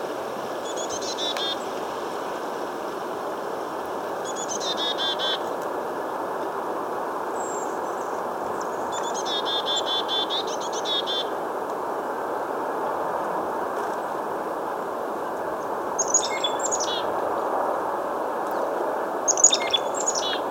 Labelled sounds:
Black-capped Chickadee (Poecile atricapillus)
- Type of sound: call